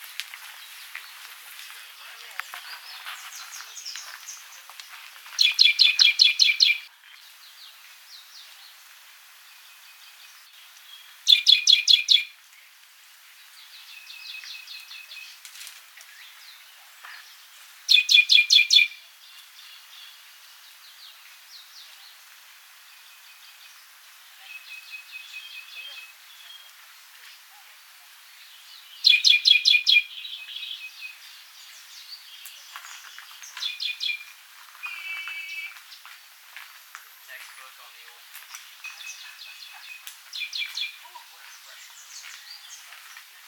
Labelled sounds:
Medium Tree Finch (Camarhynchus pauper)
- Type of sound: call
- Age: adult
- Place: Isla Santa María (Floreana) (Cab. en Pto. Velasco Ibarra) (near Puerto Velazco Ibarra), San Cristobal, Islas Galápagos, Ecuador
- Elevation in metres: 360
- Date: 2023-01-21 09:00
- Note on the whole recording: Calls from single individual perched in tree about 7 meters above ground, with faint calls from one or two individuals some distance away in trees